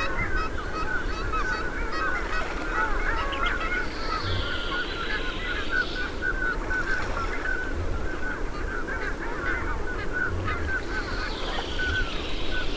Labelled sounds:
Common Scoter (Melanitta nigra)
- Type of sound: call